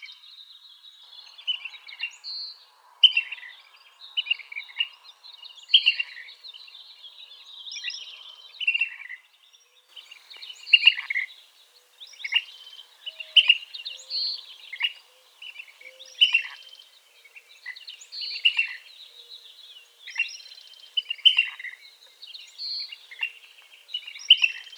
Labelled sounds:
Ash-throated Flycatcher (Myiarchus cinerascens)
- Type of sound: dawn song